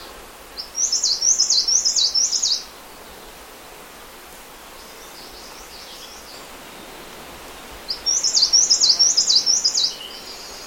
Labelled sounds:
Claudia's Leaf Warbler (Phylloscopus claudiae)
- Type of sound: song
- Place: Foping Nature Reserve, Qinling Mountains, Shaanxi, China
- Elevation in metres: 1600
- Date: 2015-05-27 09:30